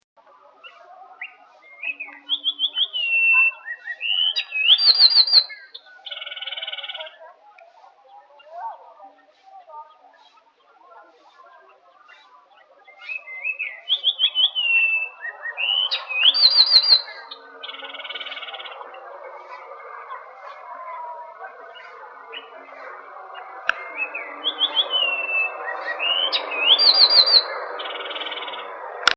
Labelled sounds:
Mountain Yellow Warbler (Iduna similis)
- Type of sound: call
- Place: Sabinyo Silverback Lodge, Kinigi, Rwanda
- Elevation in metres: 2550
- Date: 2010-10-20 08:00
- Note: bird singing from bamboo and thick herbage